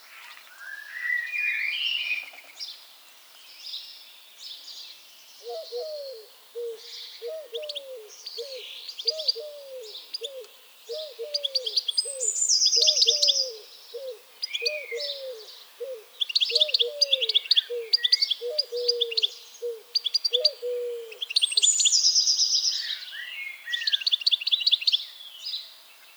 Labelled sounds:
Eurasian Collared Dove (Streptopelia decaocto)
- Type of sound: song